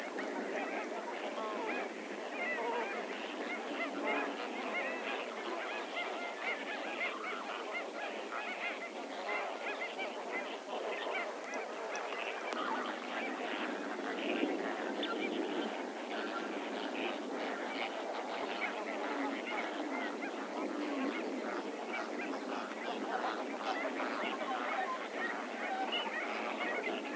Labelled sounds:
Chilean Flamingo (Phoenicopterus chilensis)
- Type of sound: call
- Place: Miramar, San Justo Department, Córdoba Province, Argentina
- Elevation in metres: 70
- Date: 2023-08-02 18:00